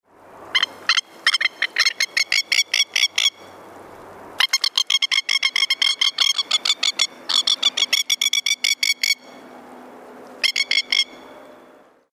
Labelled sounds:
Masked Lapwing (Vanellus miles)
- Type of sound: call
- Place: Cairns, Queensland, Australia
- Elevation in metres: 0
- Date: 2015-08-10 05:00
- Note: habitat: urban beach